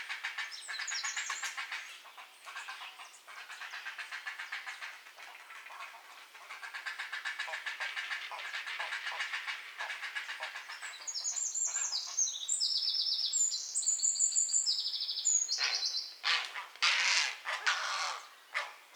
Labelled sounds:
Grey Heron (Ardea cinerea)